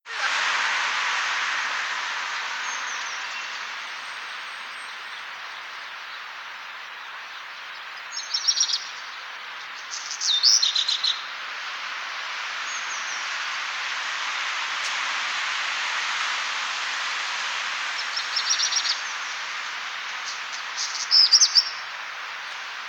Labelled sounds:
Black Redstart (Phoenicurus ochruros)
- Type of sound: song
- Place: Wrocław, Wrocław, Województwo dolnośląskie, Poland
- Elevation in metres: 120
- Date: 2019-04-07 19:30
- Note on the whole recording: Bird singing from a deciduous tree growing on a side of a busy road (cars can be heard in the background); near a construction site. Birds was hopping around the tree before stopping and uttering a few verses. Clear evening. High-pass filter 12 db 2000 Hz